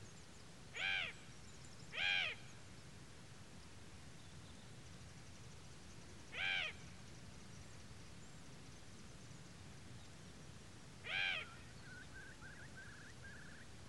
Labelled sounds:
Northern Raven (Corvus corax)
- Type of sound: call